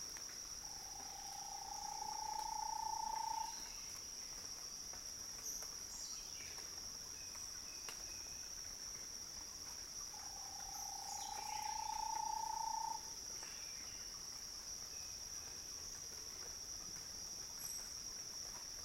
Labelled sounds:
Bahia Tapaculo (Eleoscytalopus psychopompus)
- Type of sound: song